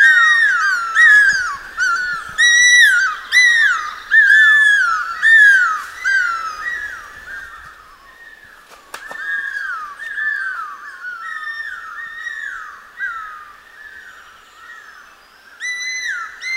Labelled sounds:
Cuckoo Roller (Leptosomus discolor)